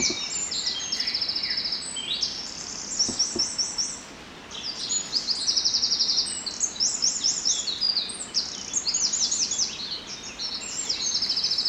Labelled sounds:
Eurasian Wren (Troglodytes troglodytes)
- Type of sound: song